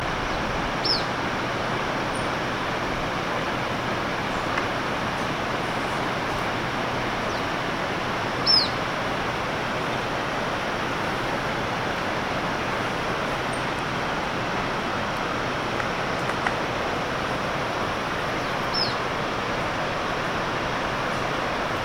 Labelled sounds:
Coopmans's Elaenia (Elaenia brachyptera)
- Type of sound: call
- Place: Mindo (near San Carlos), Cantón San Miguel de Los Bancos, Pichincha, Ecuador
- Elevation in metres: 1300
- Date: 2023-10-25 15:27